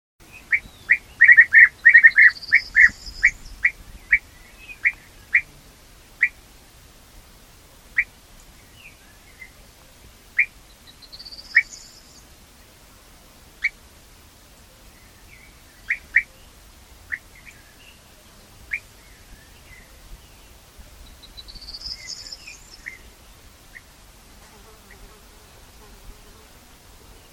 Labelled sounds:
European Bee-eater (Merops apiaster)
- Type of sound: call, song
- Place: Ogledaloto, Strelcha, Pazardzhik Province, Bulgaria
- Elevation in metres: 600
- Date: 2015-06-04 15:37